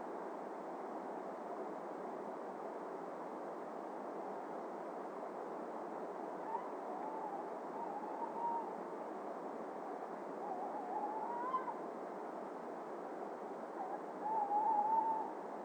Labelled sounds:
Tawny Owl (Strix aluco)
- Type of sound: call